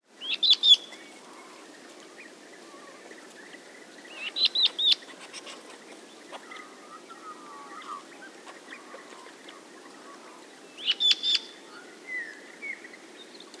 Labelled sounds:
Chestnut-crowned Babbler (Pomatostomus ruficeps)
- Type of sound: call
- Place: Paroo Darling National Park, New South Wales, Australia
- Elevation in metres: 120
- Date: 2021-10-02 08:00